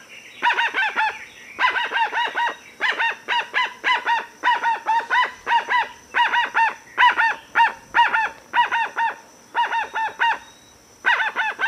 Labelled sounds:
Chestnut-bellied Guan (Penelope ochrogaster)
- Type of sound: alarm call